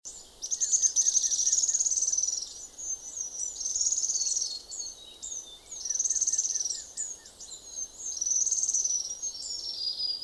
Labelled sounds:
Olive Spinetail (Cranioleuca obsoleta)
- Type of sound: song
- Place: Rio Carreiro, Serafina Corrêa, Rio Grande do Sul, Brazil
- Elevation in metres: 450
- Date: 2009-09-16